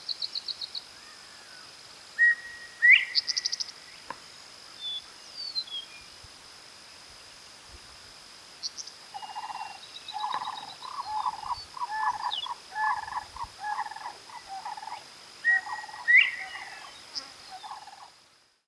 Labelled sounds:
Northern Bobwhite (Colinus virginianus)
- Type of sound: song